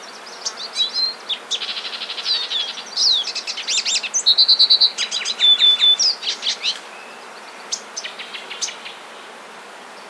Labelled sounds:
Lesser Goldfinch (Spinus psaltria)
- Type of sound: song
- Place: Cherry Creek, Gila County, Arizona, United States
- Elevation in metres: 800
- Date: 2015-05-01 10:40
- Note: High pass filter ran and amplified. Includes an American Robin (Turdus migratorius) call in the song